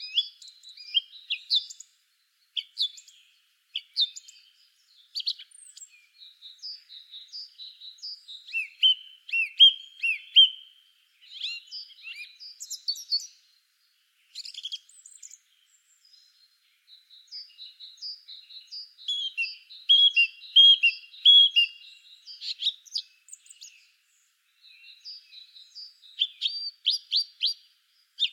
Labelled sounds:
Song Thrush (Turdus philomelos)
- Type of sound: song